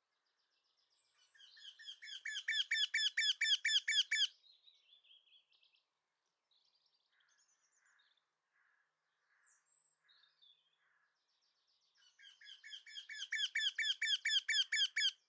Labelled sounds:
Eurasian Wryneck (Jynx torquilla)